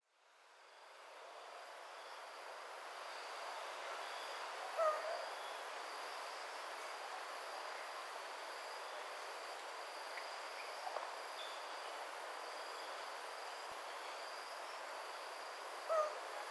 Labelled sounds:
Sunda Scops Owl (Otus lempiji)
- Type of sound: song
- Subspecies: lempiji
- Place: BirdLife International (Asia) Office, Singapore
- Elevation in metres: 10
- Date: 2022-08-11 08:00